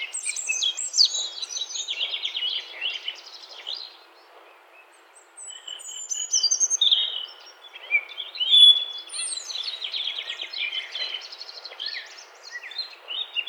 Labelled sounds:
Song Thrush (Turdus philomelos)
- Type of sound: song